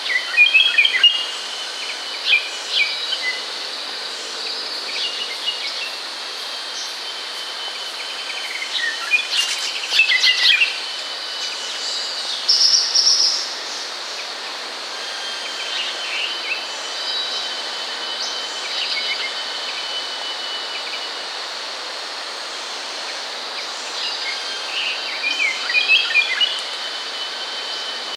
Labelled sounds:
Spotted Fantail (Rhipidura perlata)